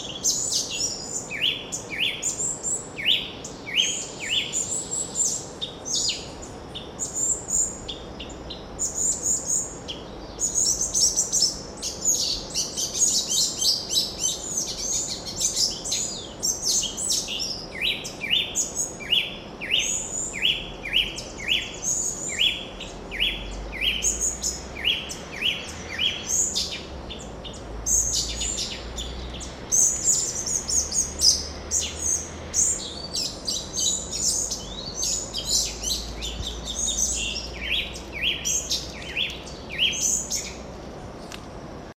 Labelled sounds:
Ochre-breasted Tanager (Chlorothraupis stolzmanni)
- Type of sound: song